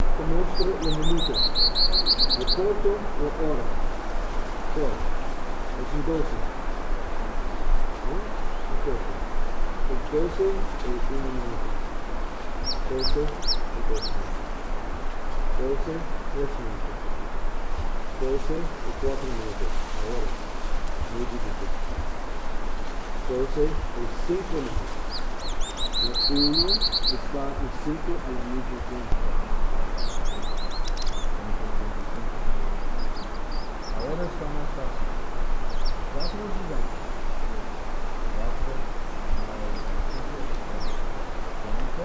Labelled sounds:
Grey Elaenia (Myiopagis caniceps)
- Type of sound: call, song
- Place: Virgen del Rosario, La Paz, Bolivia
- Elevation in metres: 900
- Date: 2012-03-09 14:53
- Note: Well hidden in crown of small tree next to a house on the outskirts of the village